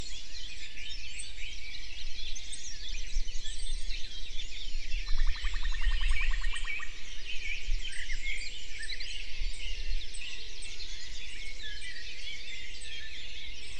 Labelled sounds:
Common Cuckoo (Cuculus canorus)
- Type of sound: song
- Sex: female
- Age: adult
- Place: Bishops Wood, near Chipnall, Shropshire/Staffordshire, England, United Kingdom
- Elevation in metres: 140
- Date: 2021-05-17 04:30
- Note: Female song